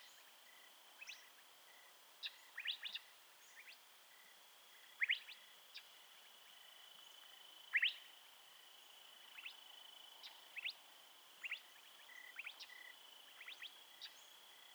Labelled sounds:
Curve-billed Thrasher (Toxostoma curvirostre)
- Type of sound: call